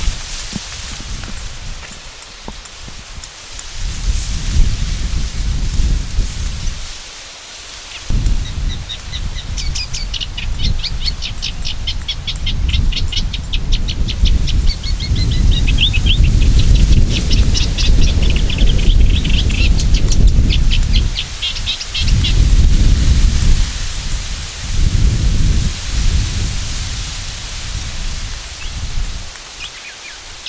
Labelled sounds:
African Reed Warbler (Acrocephalus baeticatus)
- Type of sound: call